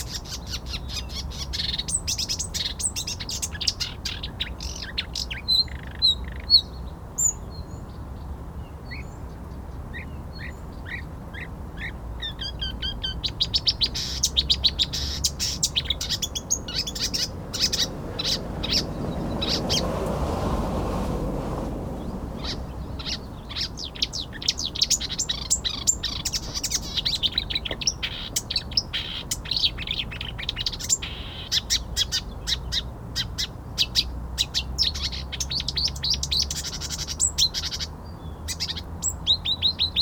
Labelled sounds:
Marsh Warbler (Acrocephalus palustris)
- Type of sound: song